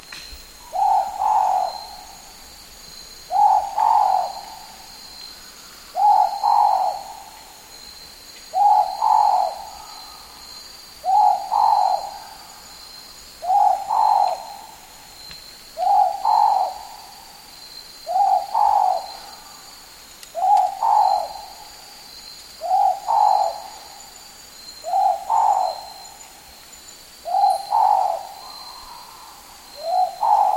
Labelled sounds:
Ochre-bellied Boobook (Ninox ochracea)
- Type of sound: song
- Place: Tangkoko Nature Reserve, Sulawesi, Indonesia
- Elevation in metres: 10
- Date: 2013-09-18 04:30
- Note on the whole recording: Found on it's day roost a few hours later